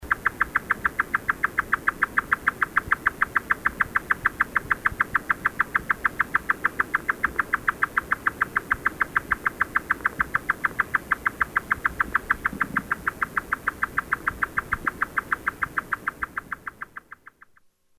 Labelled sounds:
Blackish Tapaculo (Scytalopus latrans)
- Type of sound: song
- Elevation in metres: 2100
- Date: 1990-09-03